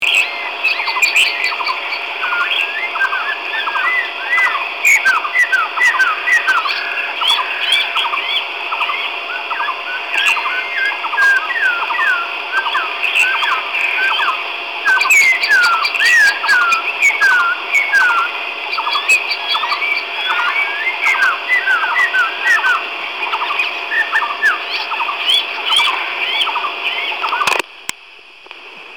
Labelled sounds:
Chestnut-backed Laughingthrush (Pterorhinus nuchalis)
- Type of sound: call, song
- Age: adult
- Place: Putao Township (near Yikyawde), Putao, Kachin, Myanmar
- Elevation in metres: 460
- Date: 2011-03-14 08:00